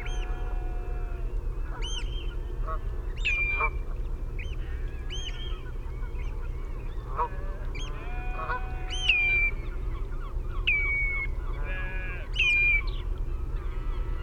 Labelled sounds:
Canada Goose (Branta canadensis)
- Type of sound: call